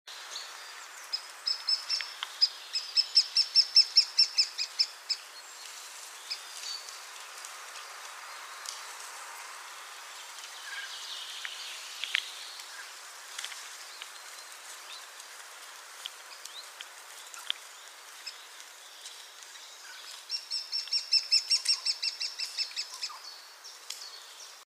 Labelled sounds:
Lesser Spotted Woodpecker (Dryobates minor)
- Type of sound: call
- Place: Eyckenstein, Maartensdijk, Netherlands
- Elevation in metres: 10
- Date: 2010-04-02 9:00